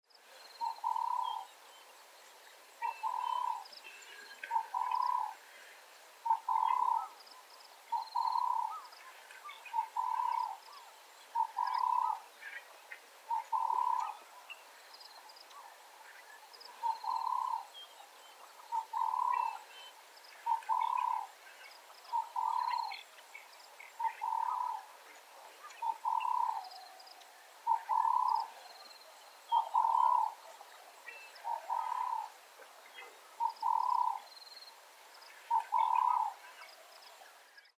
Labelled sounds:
Ring-necked Dove (Streptopelia capicola)
- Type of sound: song
- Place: East part of Queen Elizabeth National Park, Uganda
- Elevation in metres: 950
- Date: 2015-03-03 08:13